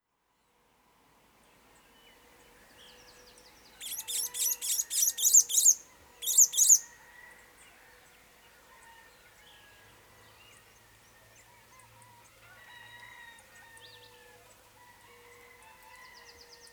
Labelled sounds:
Lesser Antillean Bullfinch (Loxigilla noctis)
- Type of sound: song
- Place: Cedar Village, Anguilla, United Kingdom
- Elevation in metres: 30
- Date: 2023-07-01 06:00